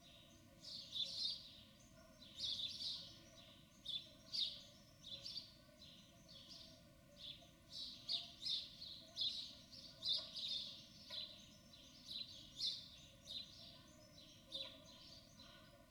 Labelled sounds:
House Sparrow (Passer domesticus)